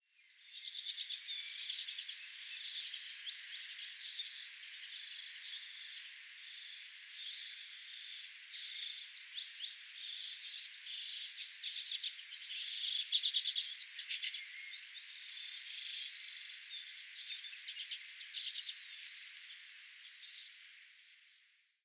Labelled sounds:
Eurasian Siskin (Spinus spinus)
- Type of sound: begging call
- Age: juvenile
- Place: Staupshaugen, Levanger, Nord-Trøndelag, Norway
- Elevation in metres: 20
- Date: 2015-07-23 06:00